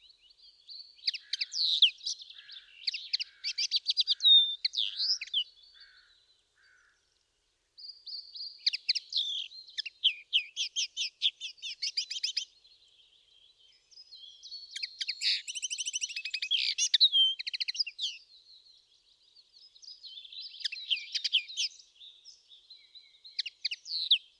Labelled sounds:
Common Linnet (Linaria cannabina)
- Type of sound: song